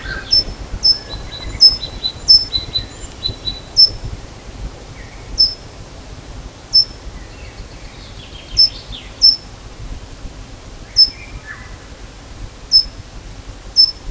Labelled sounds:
Short-toed Treecreeper (Certhia brachydactyla)
- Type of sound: call